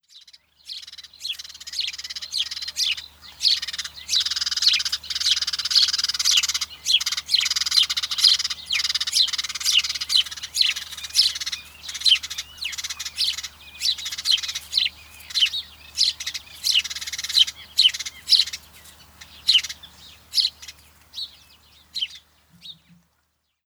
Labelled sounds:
Italian Sparrow (Passer italiae)
- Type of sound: call
- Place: Sentina Natural Regional Reserve, San Benedetto del Tronto, AP, Italy
- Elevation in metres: 0
- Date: 2018-04-23 14:00
- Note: An adult pair among reeds